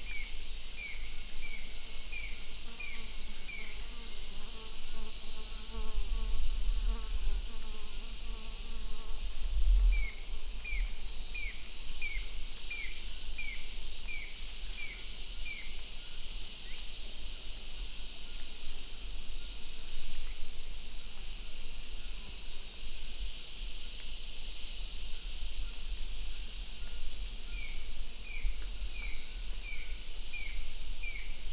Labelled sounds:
Yellow-throated Antwren (Myrmotherula ambigua)
- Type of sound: song